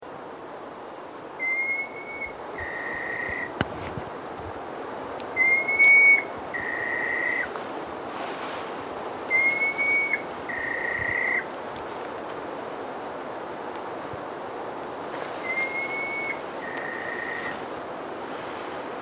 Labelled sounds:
Muisca Antpitta (Grallaria rufula)
- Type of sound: song
- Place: Chingaza National Park, Colombia
- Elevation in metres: 3400
- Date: 2014-04-05 09:00